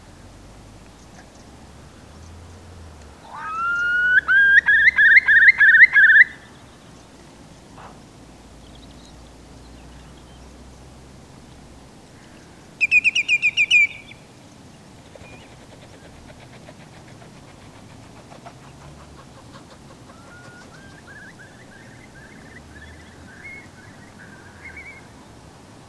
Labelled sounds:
Eurasian Curlew (Numenius arquata)
- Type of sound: song
- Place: Ireland (near Ballyvoge), Cork, County Cork, Ireland
- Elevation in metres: 50
- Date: 2021-09-01 07:00